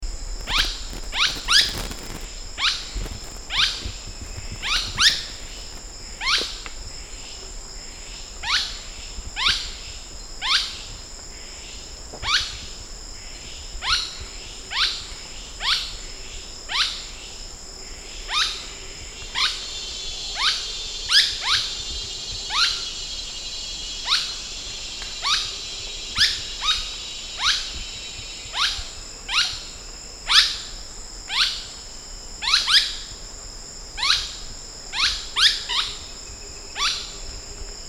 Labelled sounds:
Para Foliage-gleaner (Automolus paraensis)
- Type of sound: call
- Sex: female, male
- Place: Trairão, Para, Brazil
- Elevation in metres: 110
- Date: 2013-09-26 10:30